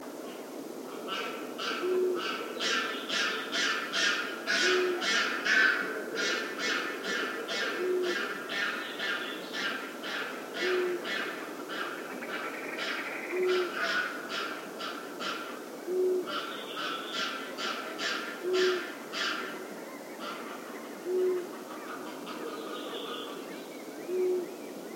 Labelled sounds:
Greylag Goose (Anser anser)
- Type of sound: call
- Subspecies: anser
- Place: Kvaløya, Tromsø, Troms, Norway
- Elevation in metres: 20
- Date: 2016-05-02 02:30
- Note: Zoom H5, Telinga stereo overnight recording near spruce plantation